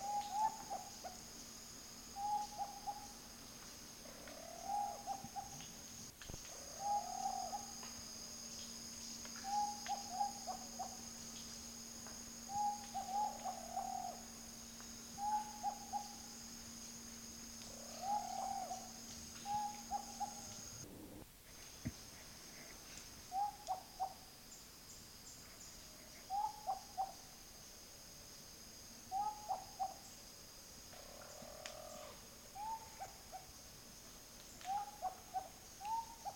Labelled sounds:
Dusky Pigeon (Patagioenas goodsoni)
- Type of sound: song